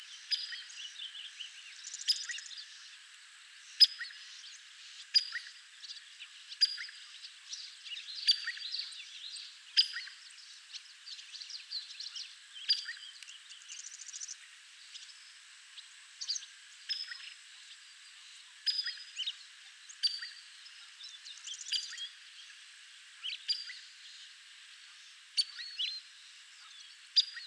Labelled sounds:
Groove-billed Ani (Crotophaga sulcirostris)
- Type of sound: song
- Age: adult
- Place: Tláhuac (near Ciudad de México), Ciudad de México, Mexico
- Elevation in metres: 2200
- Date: 2020-07-24 11:30